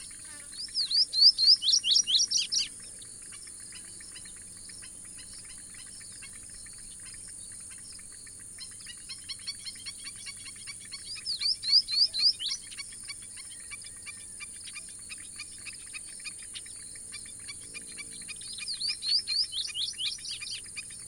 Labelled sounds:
Cinnamon-rumped Seedeater (Sporophila torqueola)
- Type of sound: song
- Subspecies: atriceps
- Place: Privanzas Los Mochis Ahome, Sinaloa, Mexico
- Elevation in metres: 10
- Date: 2019-08-03 07:00